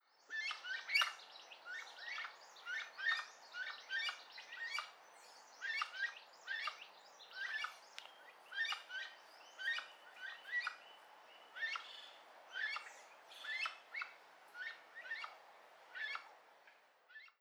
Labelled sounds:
Grey-headed Chachalaca (Ortalis cinereiceps)
- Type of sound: song
- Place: Santa Ana, Provincia de San José (United World College Costa Rica), Costa Rica
- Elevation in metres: 900
- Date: 2017-09-17 06:00